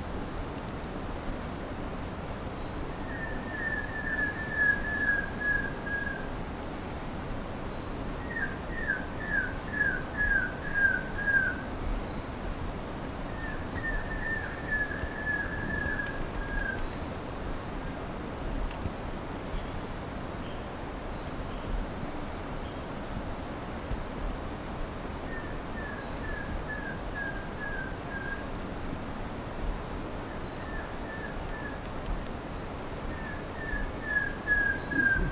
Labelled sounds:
Gorgeted Wood Quail (Odontophorus strophium)